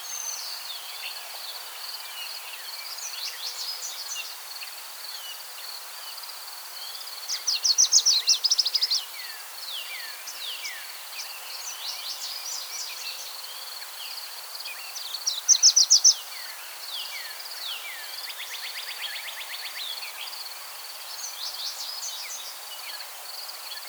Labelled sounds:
Wilson's Warbler (Cardellina pusilla)